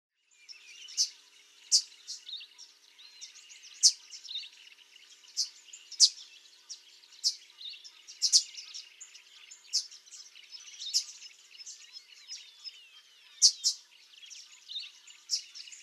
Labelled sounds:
Southern Red Bishop (Euplectes orix)
- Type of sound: song
- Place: South of Swellendam, Western Cape, South Africa
- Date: 2017-09-27 08:00